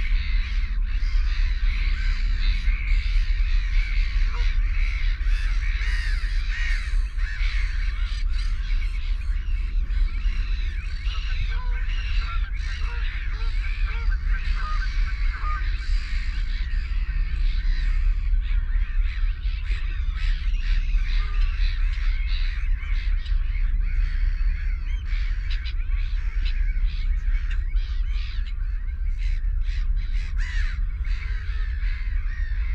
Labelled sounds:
Black-headed Gull (Chroicocephalus ridibundus)
- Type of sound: call